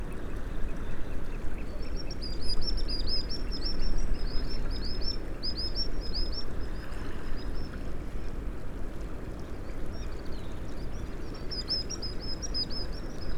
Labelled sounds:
Common Sandpiper (Actitis hypoleucos)
- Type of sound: song
- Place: Dervaig, Argyll and Bute, United Kingdom
- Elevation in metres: 0
- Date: 2013-04-15 07:31